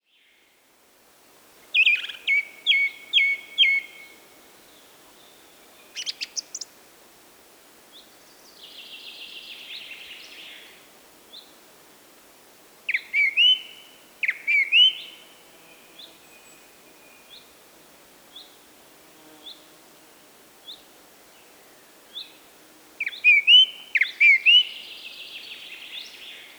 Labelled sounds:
Song Thrush (Turdus philomelos)
- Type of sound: song
- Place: Sipoonkorpi, Sipoo, Uusimaa, Finland
- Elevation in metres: 40
- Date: 2021-04-30 09:40
- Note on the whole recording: Calm singing, silent background